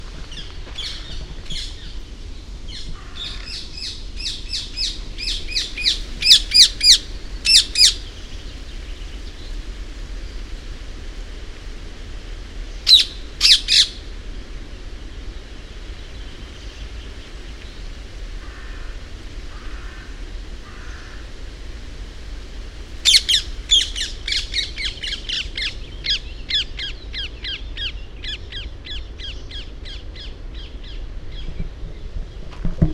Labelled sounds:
Rose-ringed Parakeet (Psittacula krameri)
- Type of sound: call
- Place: Boerderij Meijendel eo, Meijendel, Wassenaar, ZH, Netherlands
- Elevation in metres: 0
- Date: 2020-05-22 08:00